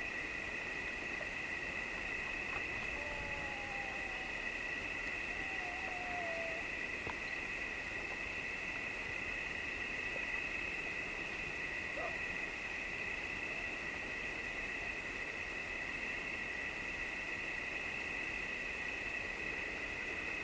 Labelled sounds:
Fea's Petrel (Pterodroma feae)